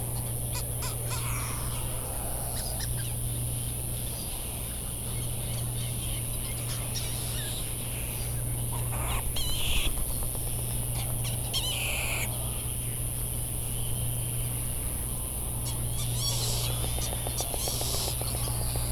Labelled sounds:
Bonin Petrel (Pterodroma hypoleuca)